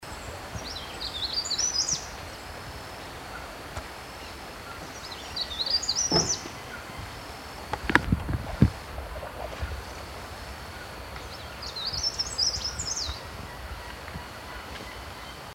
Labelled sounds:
Island Leaf Warbler (Phylloscopus poliocephalus)
- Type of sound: song
- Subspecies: giulianettii
- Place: Papua New Guinea 'Ambua Lodge', Southern Highlands, Papua New Guinea
- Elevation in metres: 2030
- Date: 2006-12-28 18:25